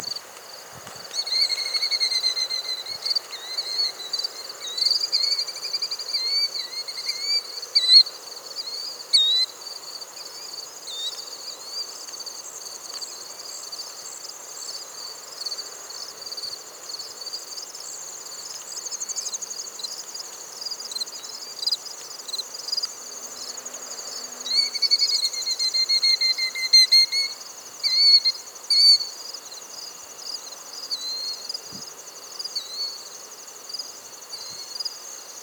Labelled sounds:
Killdeer (Charadrius vociferus)
- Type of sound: alarm call
- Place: Ottawa, Ottawa Division, Ontario, Canada
- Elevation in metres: 80
- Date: 2016-09-06 21:00
- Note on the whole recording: Slightly high pass filtered to remove wind and road noise. Birds were not seen as it was after dark. Recorded on a homemade parabolic microphone with a EM172 capsule and a Tascam DR-05 recorder